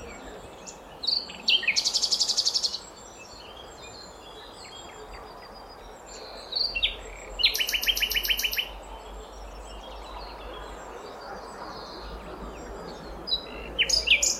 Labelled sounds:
Common Nightingale (Luscinia megarhynchos)
- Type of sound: song